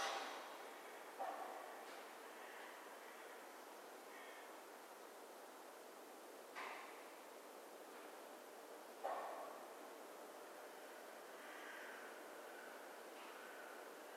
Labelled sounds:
Hooded Crow (Corvus cornix)